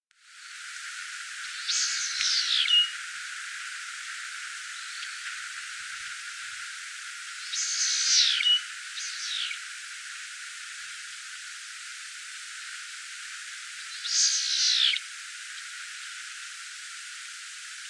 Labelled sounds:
Mourning Sierra Finch (Rhopospina fruticeti)
- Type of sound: song
- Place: Chiguata area, Peru
- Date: 2009-08-06 09:00
- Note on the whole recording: ID certainty 100%. (Archiv. tape 548 side A track 172 seq. A)